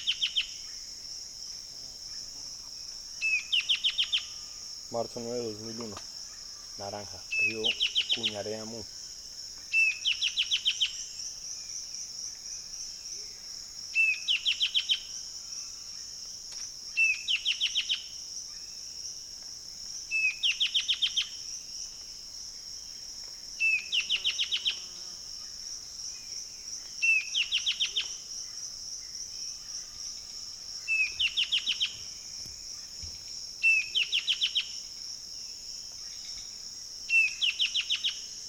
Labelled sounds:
Guianan Warbling Antbird (Hypocnemis cantator)
- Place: PNN Chiribiquete, cunaré- Amú, Colombia
- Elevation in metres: 350
- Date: 2001-01-02